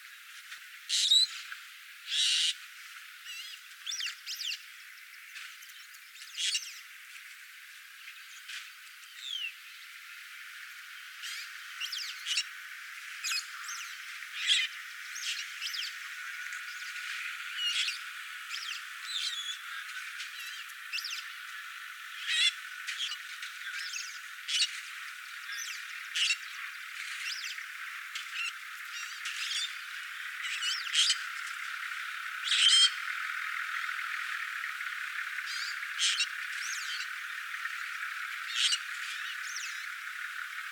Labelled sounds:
Red-bellied Parrot (Poicephalus rufiventris)
- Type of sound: call, flight call
- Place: Babati, Manyara Region, Tanzania
- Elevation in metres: 1000
- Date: 2018-06-13 16:00